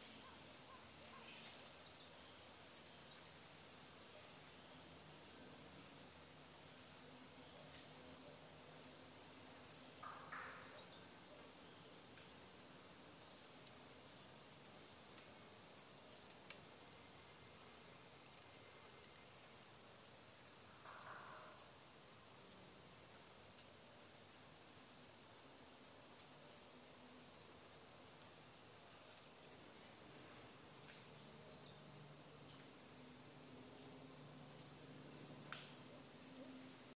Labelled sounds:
Stripe-throated Hermit (Phaethornis striigularis)
- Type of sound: song